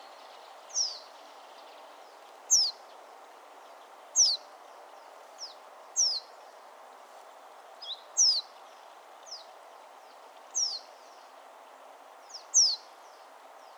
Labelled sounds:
Common Reed Bunting (Emberiza schoeniclus)
- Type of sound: call
- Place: Obbola, Umeå, Västerbottens län, Sweden
- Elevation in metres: 10
- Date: 2018-10-17 07:30